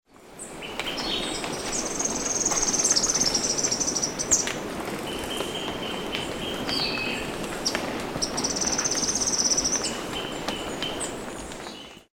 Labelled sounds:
Variegated Bristle Tyrant (Pogonotriccus poecilotis)
- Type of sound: trills
- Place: Napo: Cord. de los Guacamayos (1700-1800 m), Ecuador
- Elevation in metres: 1750